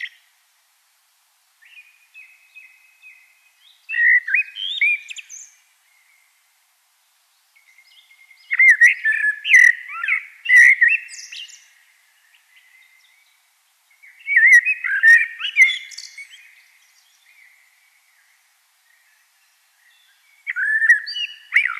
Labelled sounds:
Common Blackbird (Turdus merula)
- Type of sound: song